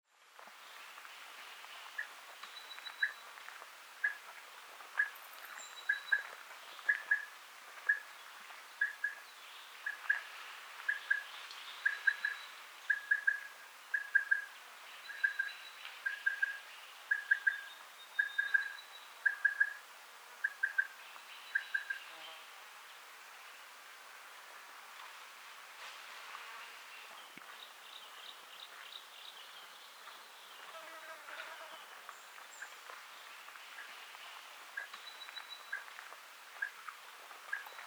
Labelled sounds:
Speckled Tinkerbird (Pogoniulus scolopaceus)
- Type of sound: song
- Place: Budongo Forest, Uganda
- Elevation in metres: 1100
- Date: 2015-03-13 10:16